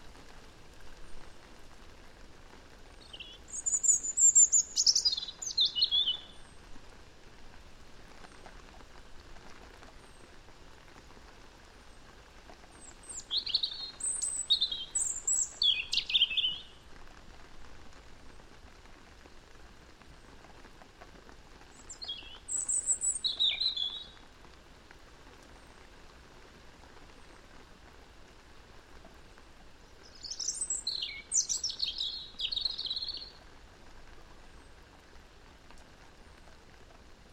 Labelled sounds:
European Robin (Erithacus rubecula)
- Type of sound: song